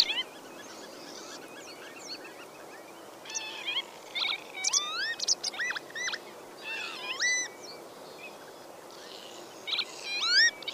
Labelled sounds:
White Wagtail (Motacilla alba)
- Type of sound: song